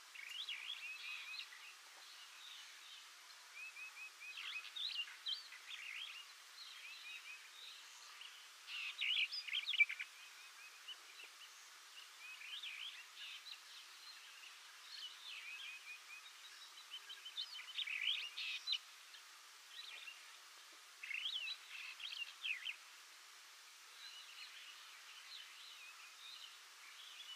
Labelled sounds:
Superb Starling (Lamprotornis superbus)
- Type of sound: call